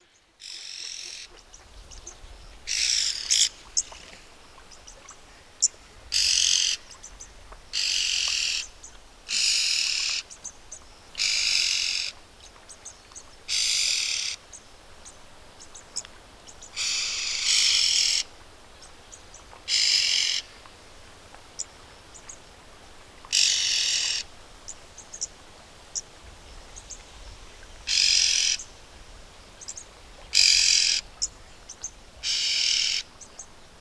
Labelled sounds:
Red-billed Oxpecker (Buphagus erythrorynchus)
- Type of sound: call
- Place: Musango Safari Camp, Kariba, Mashonaland West Province, Zimbabwe
- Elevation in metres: 500
- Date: 1995-04-11 07:00